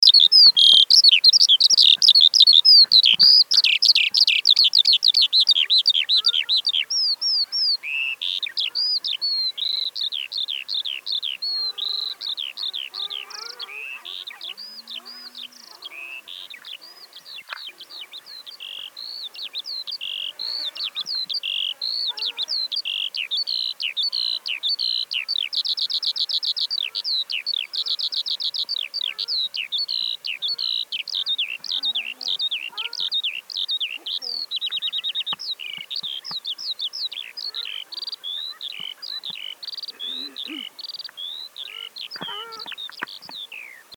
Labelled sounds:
Eurasian Skylark (Alauda arvensis)
- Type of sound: song
- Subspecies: dulcivox
- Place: Bayankhongor, Mongolia
- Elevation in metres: 1300
- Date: 2017-05-29 09:08